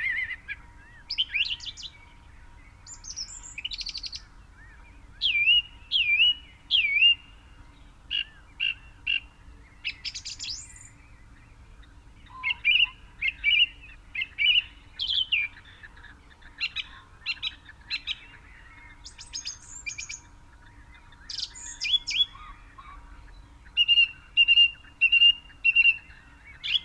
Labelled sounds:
Song Thrush (Turdus philomelos)
- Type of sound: song